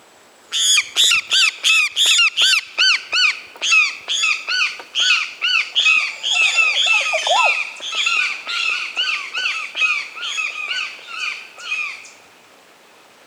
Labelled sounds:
Brown Jay (Psilorhinus morio)
- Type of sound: call, song
- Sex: female, male
- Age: adult
- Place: Cureña, Sarapiqui, Heredia Province, Costa Rica
- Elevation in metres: 280
- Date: 2024-02-07 07:30